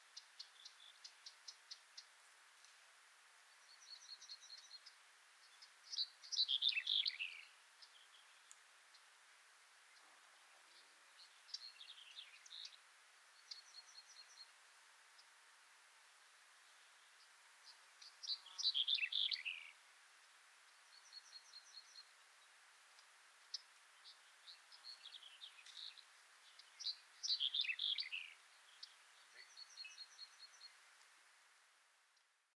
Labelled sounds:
Red-headed Bunting (Emberiza bruniceps)
- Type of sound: song